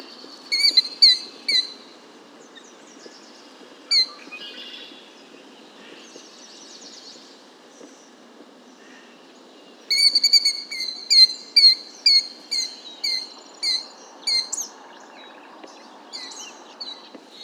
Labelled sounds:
Killdeer (Charadrius vociferus)
- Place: 86th St W & Bush Lake Rd E (near Minneapolis), Hennepin County, Minnesota, United States
- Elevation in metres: 280
- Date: 2023-06-15 06:00